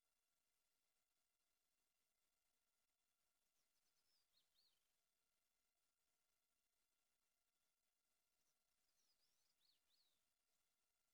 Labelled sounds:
Grey-cheeked Thrush (Catharus minimus)
- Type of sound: song